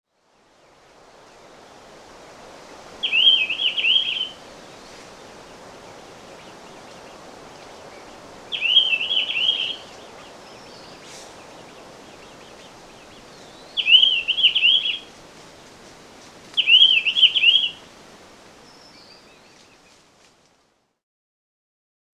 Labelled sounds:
White-browed Bush Robin (Tarsiger indicus)
- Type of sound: song
- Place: Mount Fansipan, Vietnam
- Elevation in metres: 2800